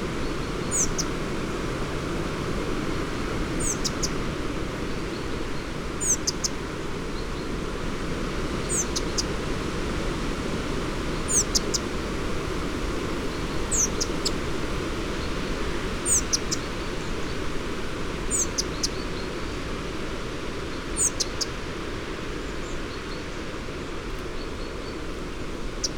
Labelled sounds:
Spotted Flycatcher (Muscicapa striata)
- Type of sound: song